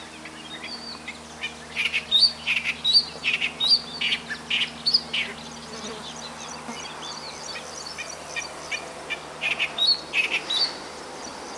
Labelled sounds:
Clamorous Reed Warbler (Acrocephalus stentoreus)
- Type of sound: song
- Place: Ar-Rawda, Shoonah Janoobiah District, Balqa Governorate, Jordan
- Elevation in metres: -160
- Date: 2023-04-04 17:05